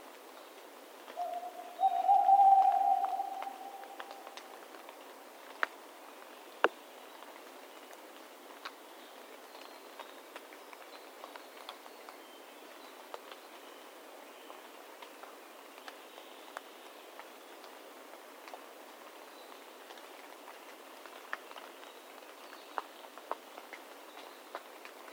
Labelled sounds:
Tawny Owl (Strix aluco)
- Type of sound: song